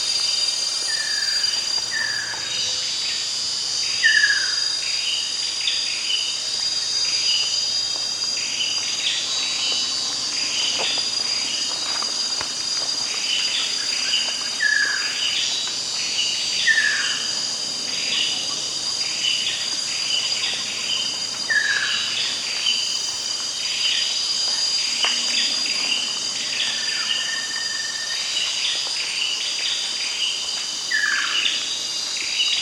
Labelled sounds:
Ruddy Kingfisher (Halcyon coromanda)